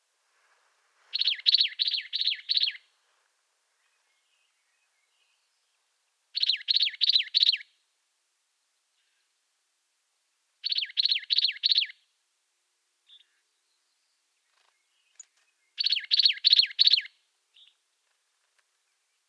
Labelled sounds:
Juniper Titmouse (Baeolophus ridgwayi)